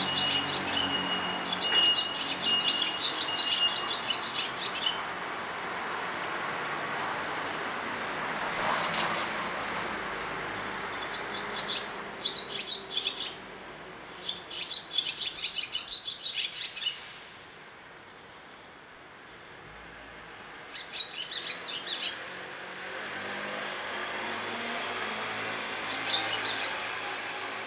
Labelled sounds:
Barn Swallow (Hirundo rustica)
- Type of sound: dawn song